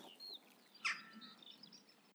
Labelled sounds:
Western Jackdaw (Coloeus monedula)
- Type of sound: call
- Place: Oder-Spree (near Storkow (Mark)), Brandenburg, Germany
- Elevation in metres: 40
- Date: 2020-03-17 13:35